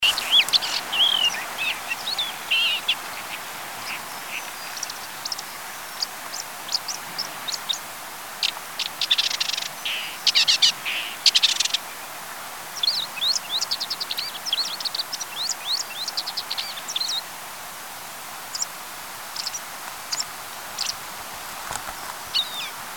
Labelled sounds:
Red-backed Shrike (Lanius collurio)
- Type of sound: imitation, song
- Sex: male
- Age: adult
- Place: Hallands Väderö, Sweden
- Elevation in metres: 5
- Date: 2020-05-14 13:14